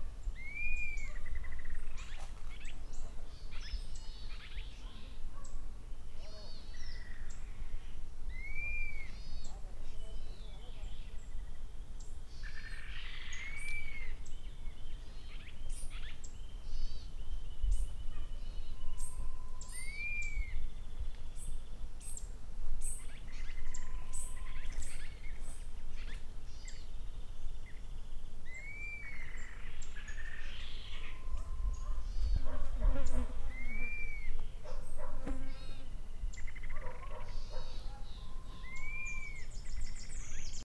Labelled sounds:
Venezuelan Flycatcher (Myiarchus venezuelensis)
- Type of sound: song